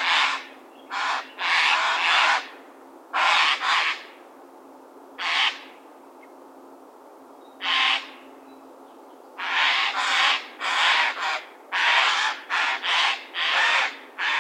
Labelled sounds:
Eurasian Jay (Garrulus glandarius)
- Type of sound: call